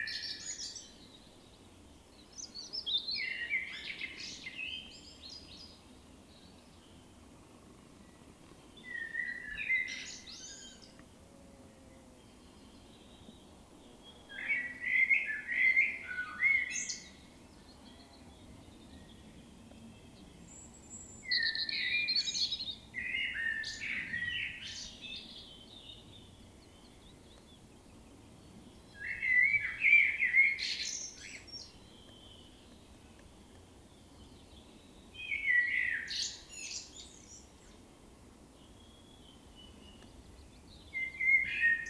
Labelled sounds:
Common Blackbird (Turdus merula)
- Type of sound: song